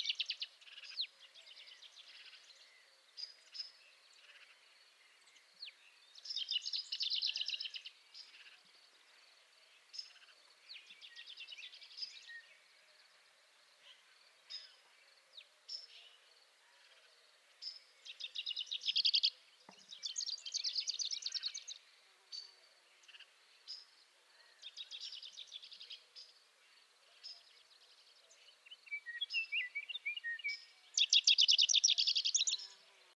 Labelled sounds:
Rufous-crowned Sparrow (Aimophila ruficeps)
- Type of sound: song